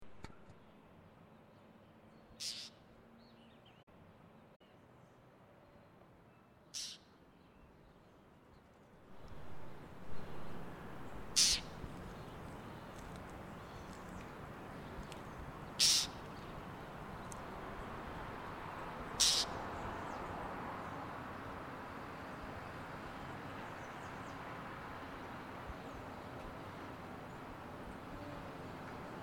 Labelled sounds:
White-banded Mockingbird (Mimus triurus)
- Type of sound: call
- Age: adult
- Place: Foz do Iguaçu, Foz do Iguaçu, Paraná, Brazil
- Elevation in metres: 200
- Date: 2020-05-05 08:50